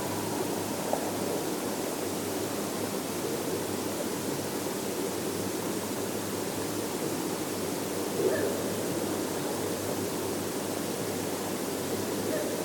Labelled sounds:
Tawny Owl (Strix aluco)
- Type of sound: song